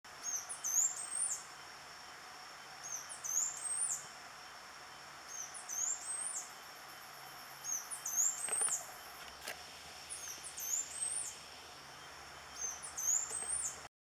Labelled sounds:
Black-headed Brushfinch (Arremon atricapillus)
- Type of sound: alarm call
- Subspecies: atricapillus
- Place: Libano, Tolima, Colombia
- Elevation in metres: 1700
- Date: 2014-02-10 04:30